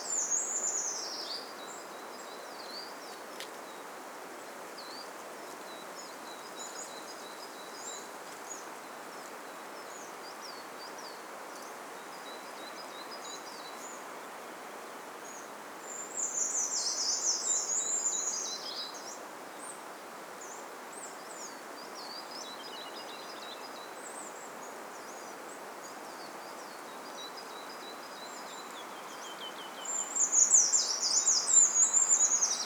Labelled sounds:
Eurasian Treecreeper (Certhia familiaris)
- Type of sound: song